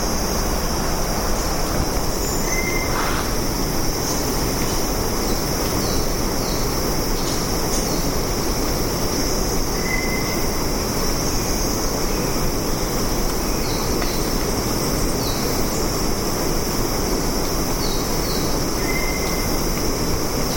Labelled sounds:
Pygmy White-eye (Heleia squamifrons)
- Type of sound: call